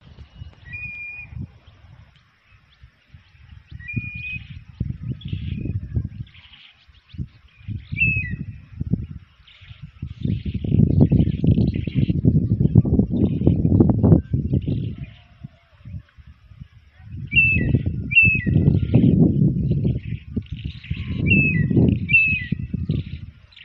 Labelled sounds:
Spotted Palm Thrush (Cichladusa guttata)
- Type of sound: song
- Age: adult
- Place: Mandegee farm, oloitoktok, Kenya
- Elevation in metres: 1500
- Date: 2020-11-03 10:37
- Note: bird on top of grewia tephrodermis tree